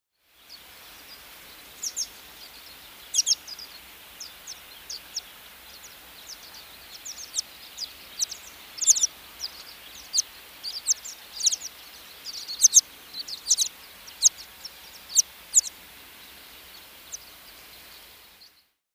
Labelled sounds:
Buff-bellied Pipit (Anthus rubescens)
- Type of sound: flight call
- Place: Crown Point, Mission Bay, San Diego, California, United States
- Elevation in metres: 0
- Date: 2017-02-09 07:36
- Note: dozen present, mostly calling in flight, on city park grass